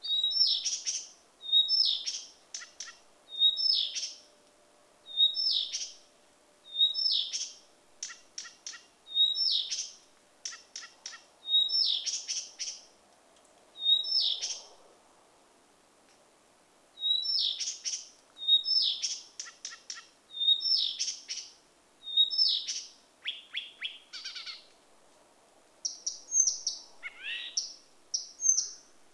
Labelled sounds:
Blyth's Reed Warbler (Acrocephalus dumetorum)